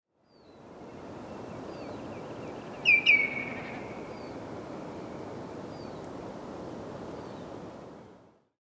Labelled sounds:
Common Greenshank (Tringa nebularia)
- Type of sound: call
- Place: Storsjödeltat, Ljungdalen Jämtland, Sweden
- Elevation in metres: 550
- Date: 2022-06-02 18:30